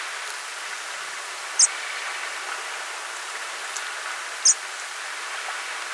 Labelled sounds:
European Robin (Erithacus rubecula)
- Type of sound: call
- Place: Armorique Natural Regional Park (near Ouessant), Finistère, Bretagne, France
- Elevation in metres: 30
- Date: 2018-10-29 09:00